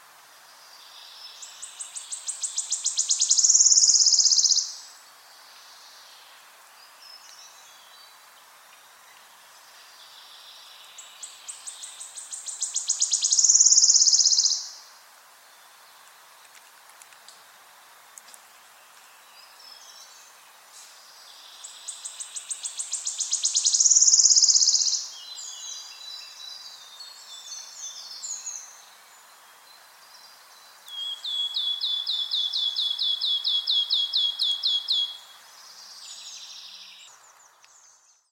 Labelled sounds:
Wood Warbler (Phylloscopus sibilatrix)